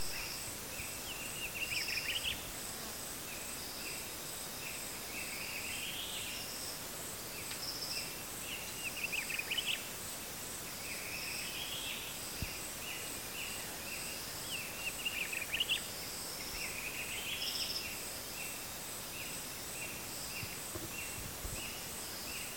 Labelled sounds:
Whistling Cisticola (Cisticola lateralis)
- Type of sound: song
- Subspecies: lateralis
- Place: Kalakpa Forest, Ghana
- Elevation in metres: 150
- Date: 2021-11-15 08:30